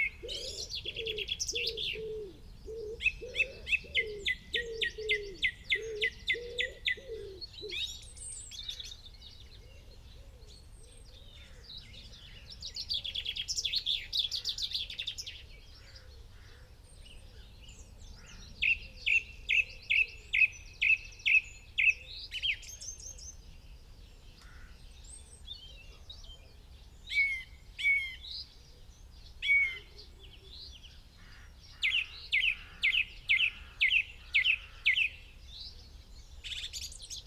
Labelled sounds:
Song Thrush (Turdus philomelos)
- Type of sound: song